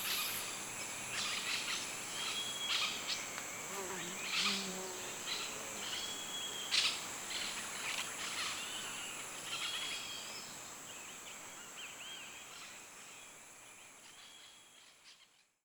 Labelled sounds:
Brown-throated Parakeet (Eupsittula pertinax)
- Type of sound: song